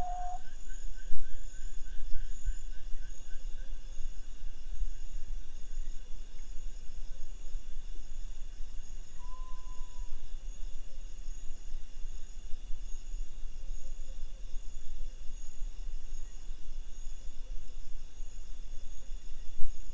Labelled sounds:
Common Potoo (Nyctibius griseus)
- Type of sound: song